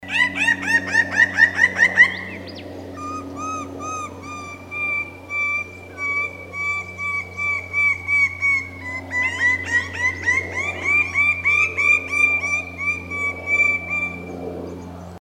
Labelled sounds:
Lesser Bird-of-paradise (Paradisaea minor)
- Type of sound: song
- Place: near Kumul Lodge, Enga province, Papua New Guinea
- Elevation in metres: 1500
- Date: 2008-07-31 07:30